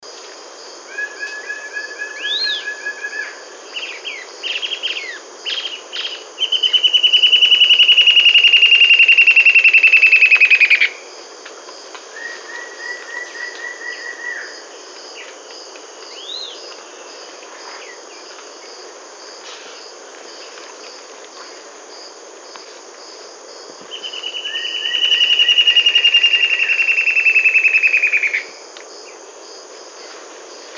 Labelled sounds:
White-browed Antbird (Myrmoborus leucophrys)
- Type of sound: song
- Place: Amazonia Lodge, Manu, Madre de Dios, Peru
- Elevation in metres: 480
- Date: 2018-05-28 09:56